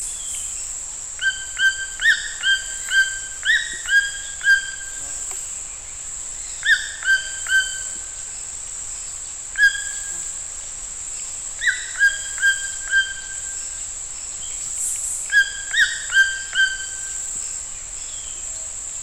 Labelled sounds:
White-throated Toucan (Ramphastos tucanus)
- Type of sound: song
- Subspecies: tucanus
- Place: Caño Colorado, Monagas 0 -, Venezuela
- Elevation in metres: 20
- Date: 1994-03-05